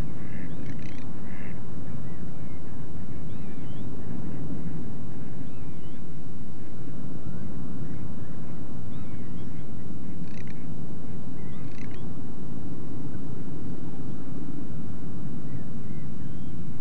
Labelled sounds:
Garganey (Spatula querquedula)
- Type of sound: nocturnal flight call